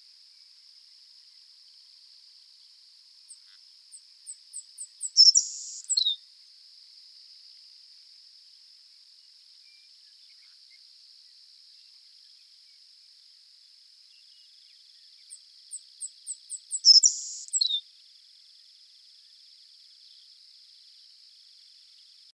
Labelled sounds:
Savannah Sparrow (Passerculus sandwichensis)
- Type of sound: song